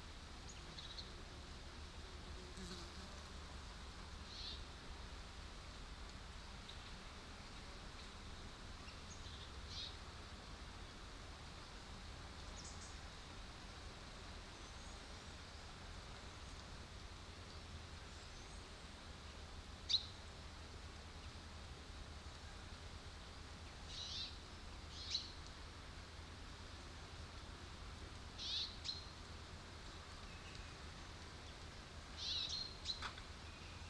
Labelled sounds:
Brambling (Fringilla montifringilla)
- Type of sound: call